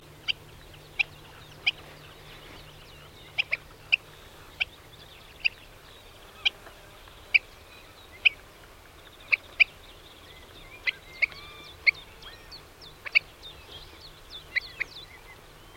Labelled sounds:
Pied Avocet (Recurvirostra avosetta)
- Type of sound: call
- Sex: female, male
- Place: Puise, Ridala Parish, Lääne maakond, Estonia
- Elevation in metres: 0
- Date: 2016-05-07 07:00